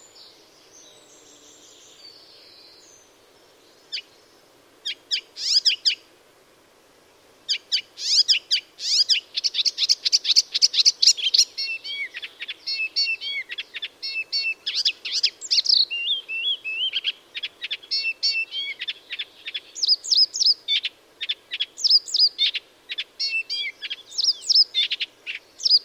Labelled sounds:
Icterine Warbler (Hippolais icterina)
- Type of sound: song